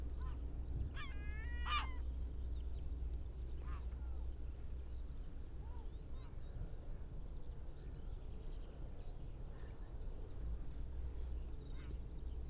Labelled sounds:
European Herring Gull (Larus argentatus)
- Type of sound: call, flight call
- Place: Ryedale District (near West Heslerton), North Yorkshire, England, United Kingdom
- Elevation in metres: 160
- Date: 2018-03-14 06:51
- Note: Herring gull call ... not filtered ... parabolic ... background noise